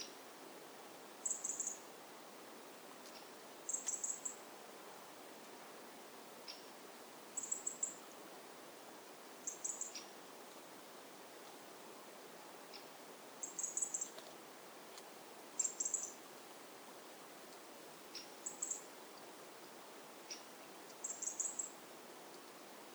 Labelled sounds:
European Robin (Erithacus rubecula)
- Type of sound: call